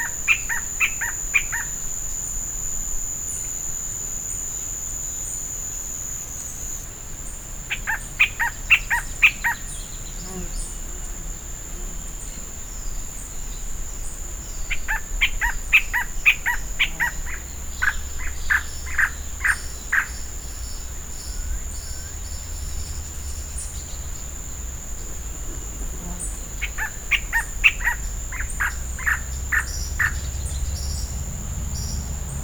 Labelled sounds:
Jet Antbird (Cercomacra nigricans)
- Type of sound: song